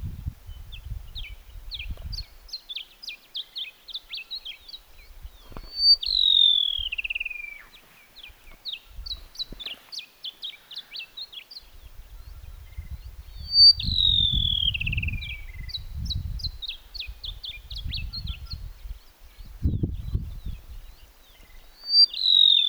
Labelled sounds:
African Rock Pipit (Anthus crenatus)
- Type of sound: song